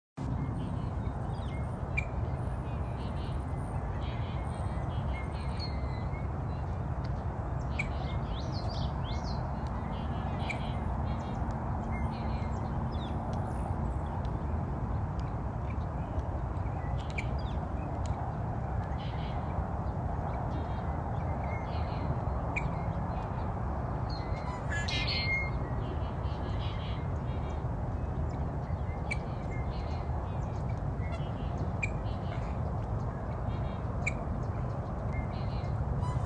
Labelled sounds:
Red-winged Blackbird (Agelaius phoeniceus)
- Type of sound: call, song
- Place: Ken Malloy Harbor Regional Park (near Los Angeles), Los Angeles County, California, United States
- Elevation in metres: 10
- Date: 2023-02-18 07:00